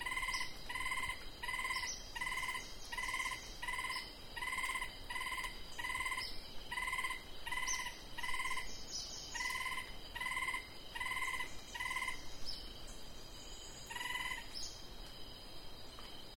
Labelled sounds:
Tatama Tapaculo (Scytalopus alvarezlopezi)
- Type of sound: song